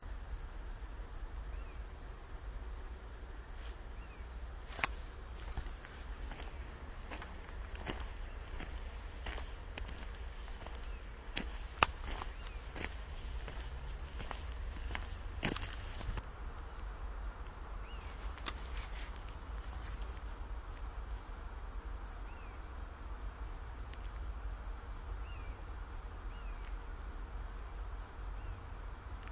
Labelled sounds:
Eurasian Jay (Garrulus glandarius)
- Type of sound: call, imitation, mimicry/imitation
- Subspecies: glandarius
- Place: Gmina Kęty (near Kęty), Powiat oświęcimski, Małopolskie, Poland
- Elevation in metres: 280
- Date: 2022-02-09 14:25